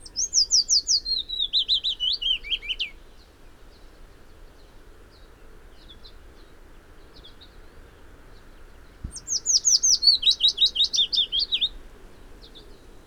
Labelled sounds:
Willow Warbler (Phylloscopus trochilus)
- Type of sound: song